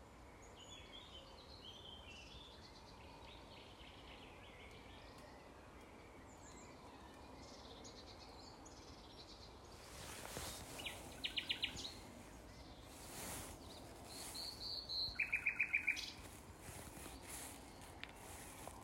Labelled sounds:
Common Nightingale (Luscinia megarhynchos)
- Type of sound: song